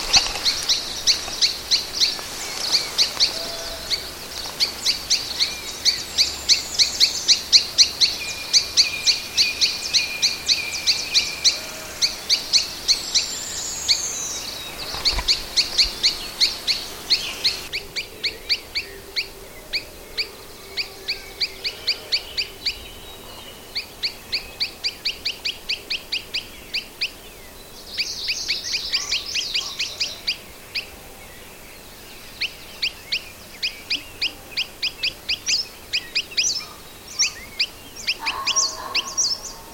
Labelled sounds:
Chinese Nuthatch (Sitta villosa)
- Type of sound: call
- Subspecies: villosa
- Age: adult
- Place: Beishan National Forest Park, Haidong, Qinghai, China
- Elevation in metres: 3200
- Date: 2016-06-13 08:30
- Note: img